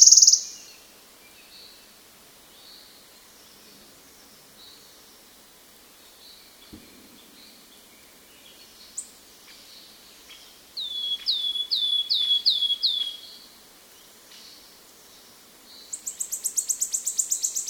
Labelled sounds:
Wood Warbler (Phylloscopus sibilatrix)
- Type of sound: song